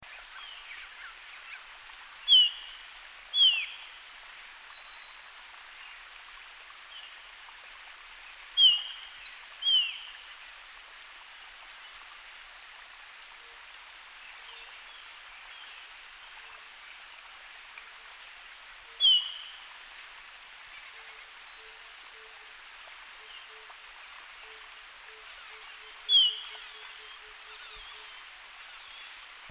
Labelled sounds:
Waller's Starling (Onychognathus walleri)
- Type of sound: call
- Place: Sawmill track, West Usambaras, Lushoto, Tanga Region, Tanzania
- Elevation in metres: 1800
- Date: 1999-09-07 14:30
- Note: Suggestion of ID as Onychognatus by James Bradley; Slender-billed appears to be a good fit indeed. Later comment: Slender-billed does not occur in Usambaras as far is known. Thus changed to Waller's as suggested by JB